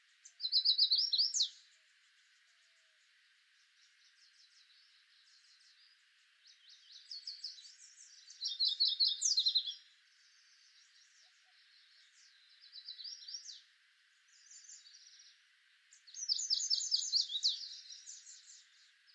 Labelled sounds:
American Yellow Warbler (Setophaga aestiva)